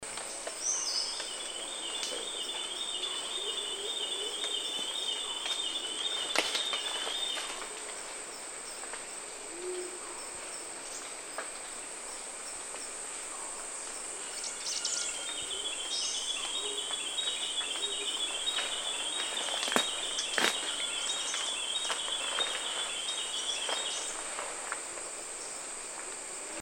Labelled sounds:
Green-backed Gerygone (Gerygone chloronota)
- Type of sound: song
- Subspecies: chloronota
- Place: Kwatu Lodge (clearing location), Ketu River (Elevala River tributary), Western Province, Papua New Guinea
- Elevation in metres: 40
- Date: 2015-07-25 11:16